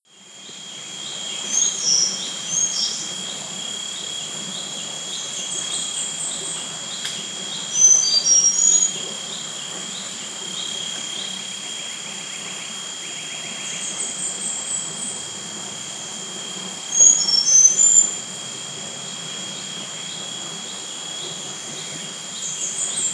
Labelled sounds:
Rufous-chested Flycatcher (Ficedula dumetoria)
- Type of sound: song
- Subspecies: muelleri
- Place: Johor, Panti Forest Reserve, Malaysia
- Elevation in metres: 30
- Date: 2017-05-21 11:00